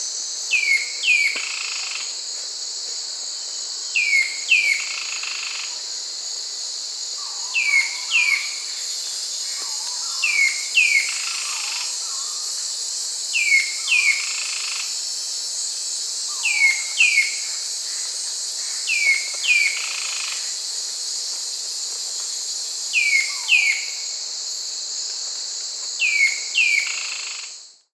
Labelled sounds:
Eastern Woodhaunter (Automolus subulatus)
- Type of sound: song
- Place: Reserva Natural Palmarí, Rio Javarí, AM, Brazil
- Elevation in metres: 80
- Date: 2019-01-13 08:30